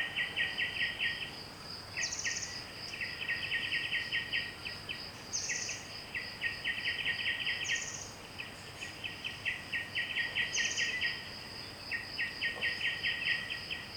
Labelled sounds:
Pin-striped Tit-Babbler (Mixornis gularis)
- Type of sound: song